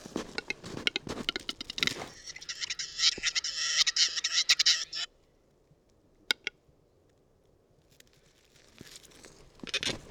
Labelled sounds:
Western Capercaillie (Tetrao urogallus)
- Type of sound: song
- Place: Bellefontaine, Jura, Bourgogne-Franche-Comté, France
- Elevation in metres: 1300
- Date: 2021-04-19 06:30